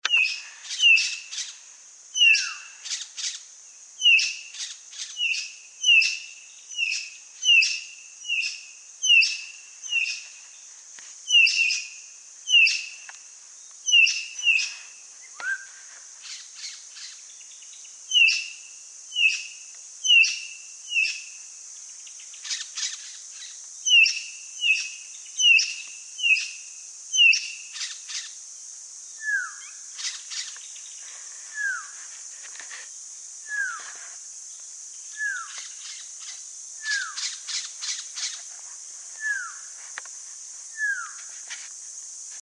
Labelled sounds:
Van Dam's Vanga (Xenopirostris damii)
- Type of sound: call
- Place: Ampijoroa Station, Ankarafonsika NP, Mahajanga Prov., Madagascar
- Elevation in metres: 166
- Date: 2010-11-22 7:16